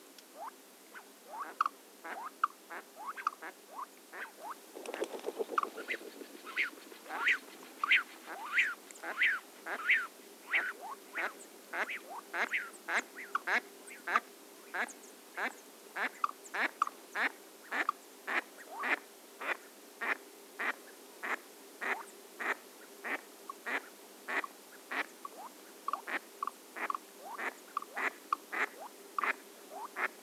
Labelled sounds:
Andean Goose (Chloephaga melanoptera)